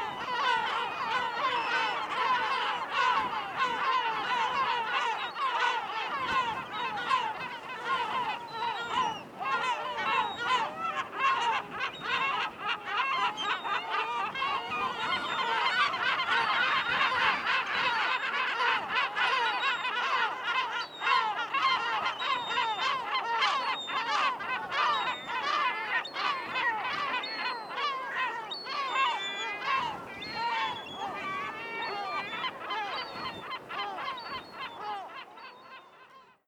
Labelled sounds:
Yellow-legged Gull (Larus michahellis)